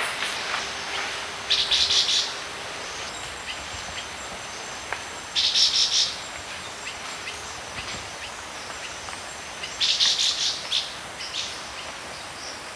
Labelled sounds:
Chestnut-bellied Euphonia (Euphonia pectoralis)
- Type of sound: call